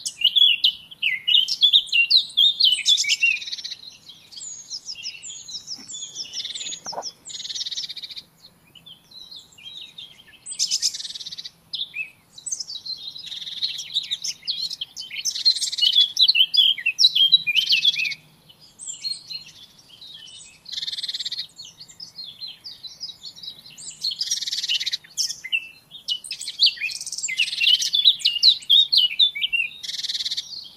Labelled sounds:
Eurasian Blackcap (Sylvia atricapilla)
- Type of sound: song